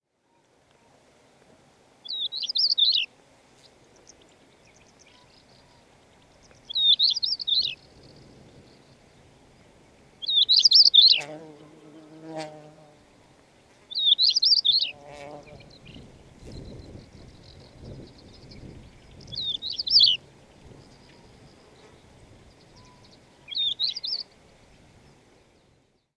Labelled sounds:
Stejneger's Stonechat (Saxicola stejnegeri)
- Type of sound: song
- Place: Muraviovka Park, Russian Federation
- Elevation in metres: 120
- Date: 2016-06-06 10:27